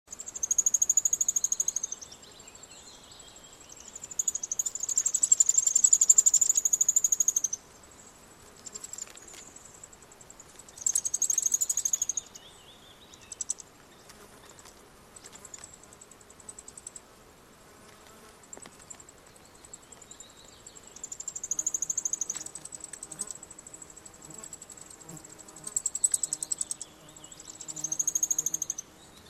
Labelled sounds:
Eurasian Wryneck (Jynx torquilla)
- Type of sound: begging call
- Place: Joutseno, Lappeenranta, South Karelia, Finland
- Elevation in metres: 70
- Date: 2013-06-29